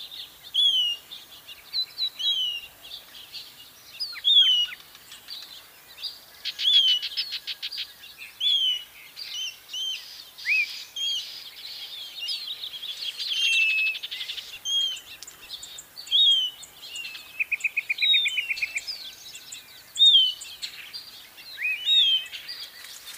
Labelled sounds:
Say's Phoebe (Sayornis saya)